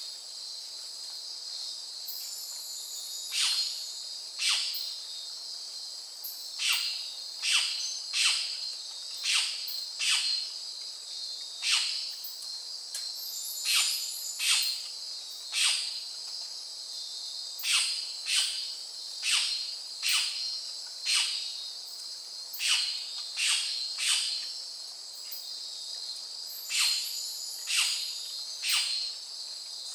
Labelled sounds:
Barred Owlet-nightjar (Aegotheles bennettii)
- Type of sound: Calls